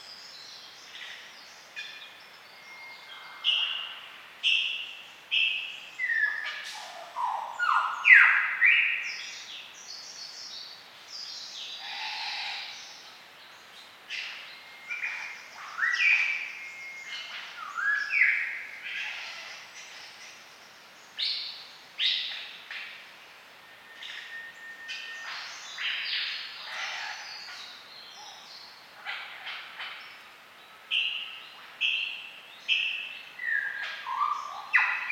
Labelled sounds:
Albert's Lyrebird (Menura alberti)
- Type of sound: song